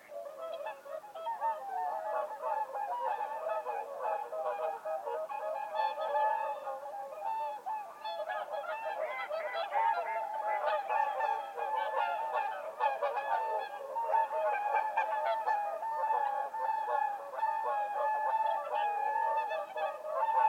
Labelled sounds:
Whooper Swan (Cygnus cygnus)